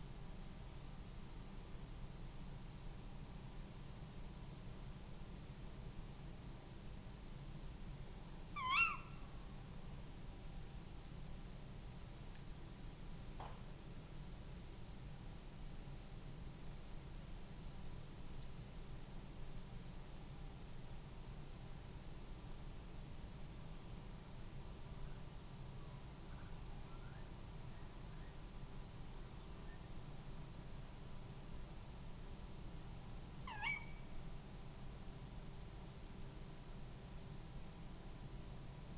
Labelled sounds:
Tawny Owl (Strix aluco)